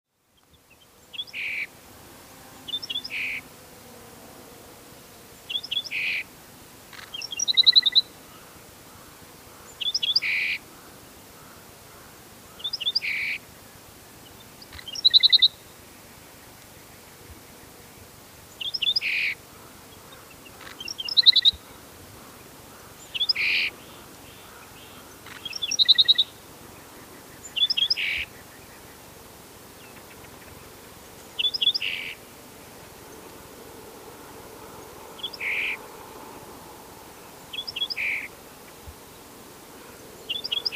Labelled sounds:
Black-throated Sparrow (Amphispiza bilineata)
- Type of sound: song
- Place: Hidden Valley, Joshua Tree National Park, California, United States
- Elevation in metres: 1280
- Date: 2010-06-27 06:00